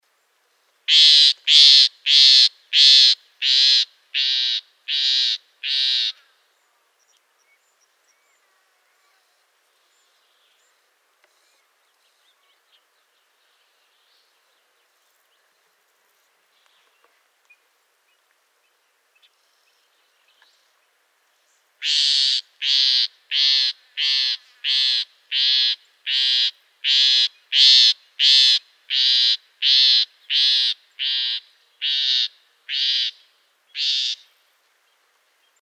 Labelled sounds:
Loggerhead Shrike (Lanius ludovicianus)
- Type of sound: call
- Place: San Bernardino National Wildlife Refuge, Cochise County, Arizona, United States
- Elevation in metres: 1100
- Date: 2014-08-29 10:25
- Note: wintering or migrating bird at this location